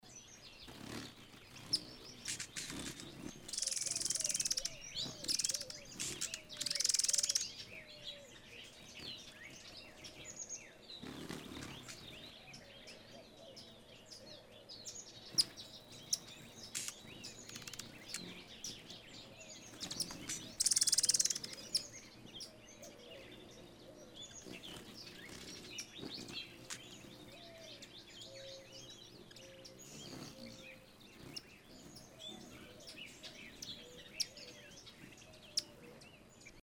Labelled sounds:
Rivoli's Hummingbird (Eugenes fulgens)
- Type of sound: call
- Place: Portal, Arizona, United States
- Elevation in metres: 1400
- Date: 2011-06-04 07:13
- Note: two interaction rattles, some regular calls